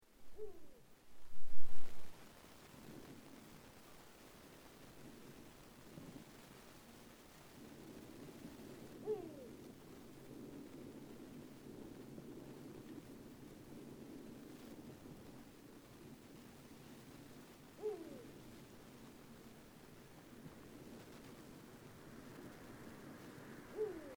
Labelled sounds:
Pharaoh Eagle-Owl (Bubo ascalaphus)
- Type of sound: song
- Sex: male
- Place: Al Madinah Province, Saudi Arabia
- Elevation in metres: 130
- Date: 2018-11-09 19:00